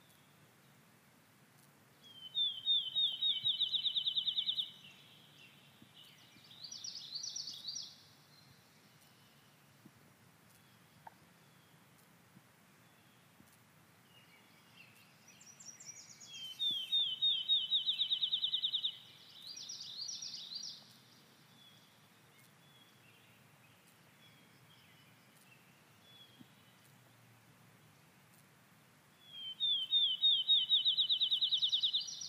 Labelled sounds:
Field Sparrow (Spizella pusilla)
- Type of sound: song